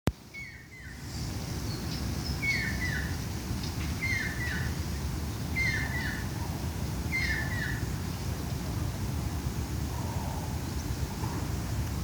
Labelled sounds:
Stork-billed Kingfisher (Pelargopsis capensis)
- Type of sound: song
- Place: Tambon Bang Rak Noi, Amphoe Mueang Nonthaburi, Chang Wat Nonthaburi, Thailand
- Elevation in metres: 10
- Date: 2017-12-26 12:00
- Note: Sang before joining another individual who called nearby